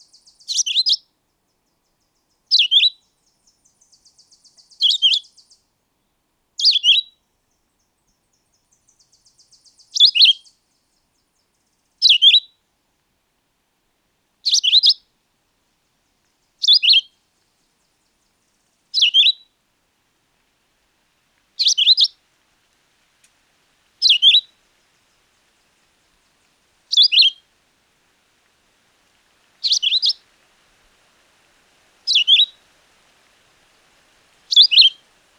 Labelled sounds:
Philadelphia Vireo (Vireo philadelphicus)
- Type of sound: song